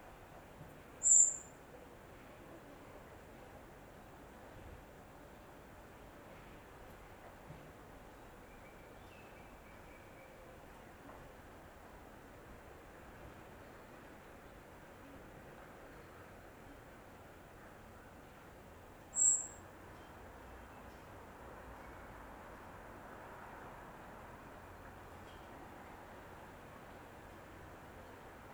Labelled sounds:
Grey-backed Thrush (Turdus hortulorum)
- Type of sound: call